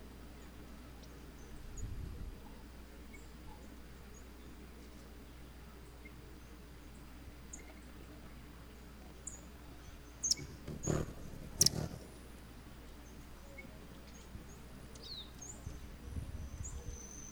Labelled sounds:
Rivoli's Hummingbird (Eugenes fulgens)
- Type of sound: call